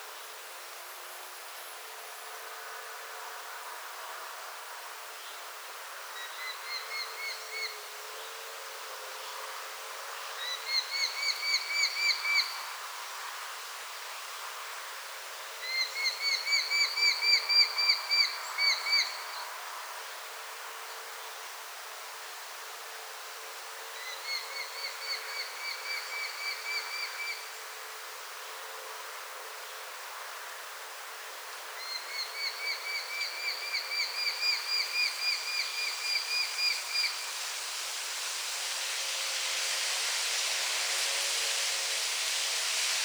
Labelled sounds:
Eurasian Hobby (Falco subbuteo)
- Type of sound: call